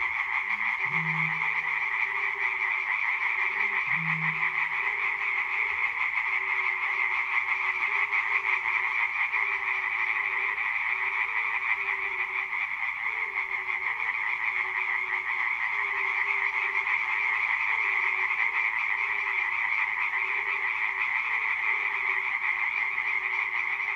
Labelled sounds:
Eurasian Bittern (Botaurus stellaris)
- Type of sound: song